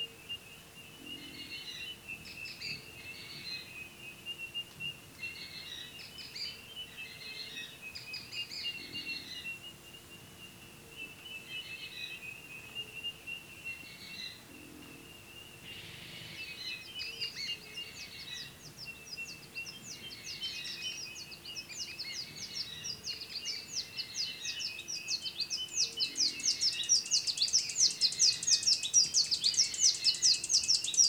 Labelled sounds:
Yellow-crowned Whitestart (Myioborus flavivertex)